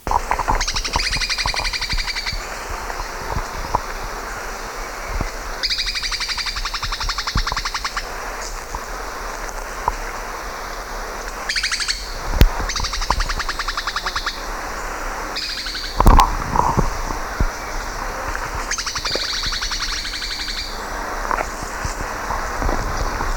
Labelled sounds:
Zeledon's Antbird (Percnostola zeledoni)
- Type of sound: alarm call
- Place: Upper road, near Pinas, El Oro, Ecuador
- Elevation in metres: 1200
- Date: 1996-11-20